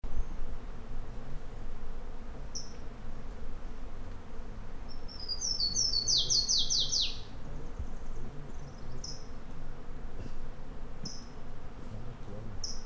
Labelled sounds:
Flavescent Warbler (Myiothlypis flaveola)
- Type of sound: call, song
- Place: Finca Ramírez, vereda Ayacucho, San Cayetano, Norte de Santander, Colombia
- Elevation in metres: 550
- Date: 2009-12-20 07:00